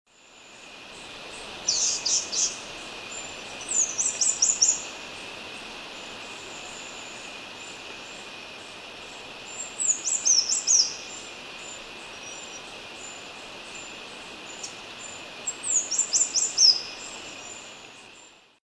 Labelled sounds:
Choco Vireo (Vireo masteri)
- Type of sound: call, song
- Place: Esmeraldas: Río Negro Chico, S of Alto Tambo, Ecuador
- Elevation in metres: 1100